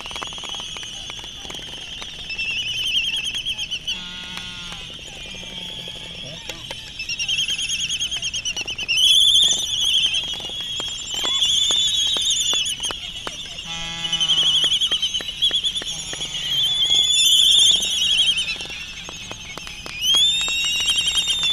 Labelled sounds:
Laysan Albatross (Phoebastria immutabilis)